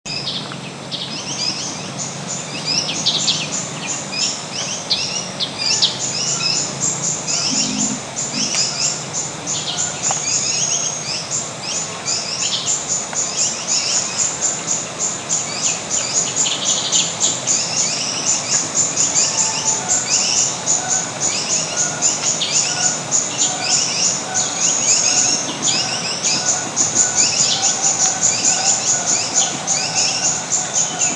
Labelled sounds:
Salvadori's Pheasant (Lophura inornata)
- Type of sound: call
- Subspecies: inornata
- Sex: male
- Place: Sumatra, Gunung Kerinci, Indonesia
- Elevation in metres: 2200
- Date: 2018-07-05 09:30
- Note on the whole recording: Unedited version of XC431519